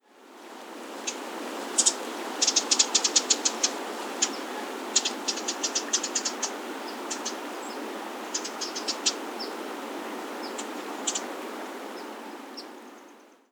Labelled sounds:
Ruby-crowned Kinglet (Corthylio calendula)
- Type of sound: call
- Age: adult
- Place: Los Osos, Montana de Oro Campground, San Luis Obispo County, California, United States
- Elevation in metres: 20
- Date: 2020-11-14 8:41